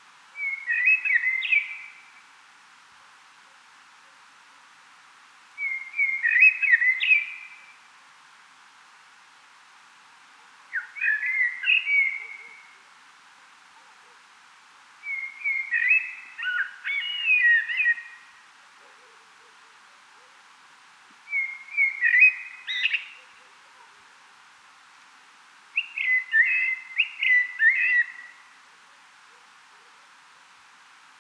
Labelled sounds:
Common Blackbird (Turdus merula)
- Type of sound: song